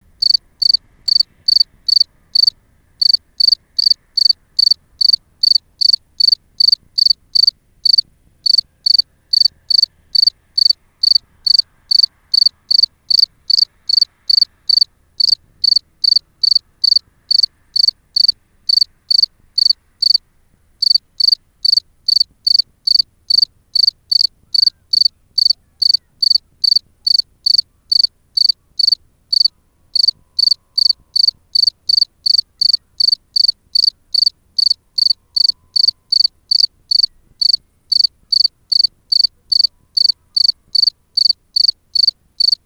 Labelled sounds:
Field Cricket (Gryllus campestris)
- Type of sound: calling song
- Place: Bretagne, Ile de Groix, S. Le Méné, France
- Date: 1992-07-15 22:30